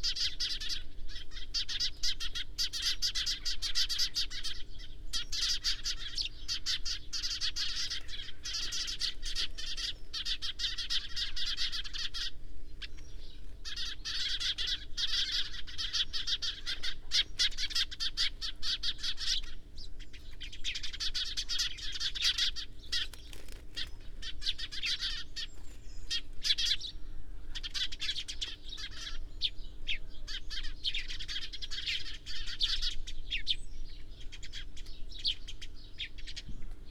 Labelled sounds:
Eurasian Tree Sparrow (Passer montanus)
- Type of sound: call